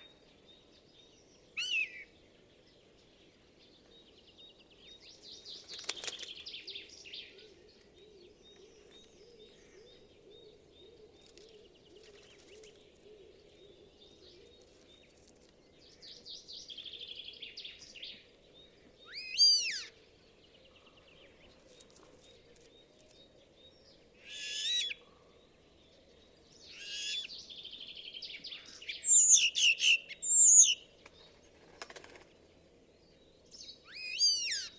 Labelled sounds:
Common Starling (Sturnus vulgaris)
- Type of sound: song